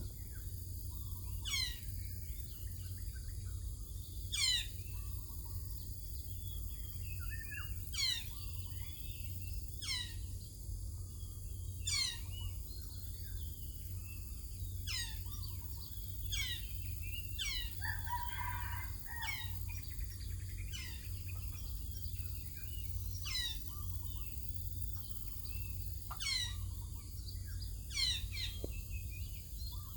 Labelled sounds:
Red-breasted Parakeet (Psittacula alexandri)
- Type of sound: call
- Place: Pulau Ubin, Singapore
- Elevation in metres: 50
- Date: 2021-04-20 08:30